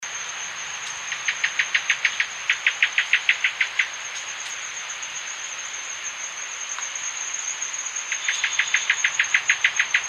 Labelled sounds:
Serra Antwren (Formicivora serrana)
- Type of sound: song
- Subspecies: littoralis
- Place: Praia do Vargas - Araruama - RJ, Brazil
- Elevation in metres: 15
- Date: 2007-12-16 09:15